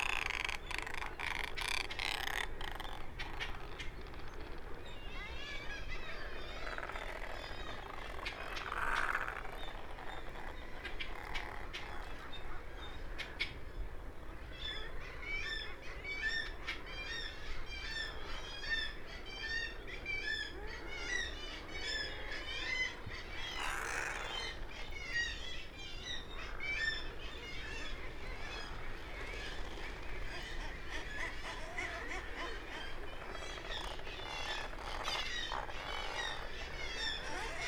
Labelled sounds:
Razorbill (Alca torda)
- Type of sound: call